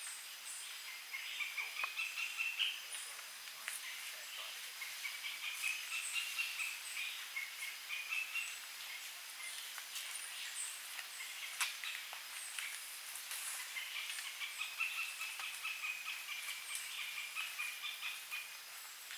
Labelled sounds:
White-chinned Thrush (Turdus aurantius)